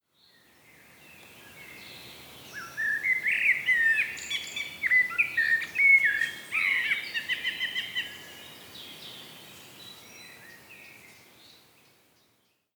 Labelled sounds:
Common Blackbird (Turdus merula)
- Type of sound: imitation, song
- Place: Naturpark Stromberg-Heuchelberg, Baden-Württemberg, Germany
- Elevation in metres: 400
- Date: 2020-04-25 19:21
- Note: Mimicry of chattering call of Northern Goshawk Accipiter gentilis, recorded in vicinity of active nest of Goshawk. Unattended recording from frequently used forest track in mixed forest. High-pass filter 75 Hz 48 dB, 400 Hz 6 dB, Volume +10 dB. Equipment: Sony PCM-D100. Extract of XC615629 . Not exact location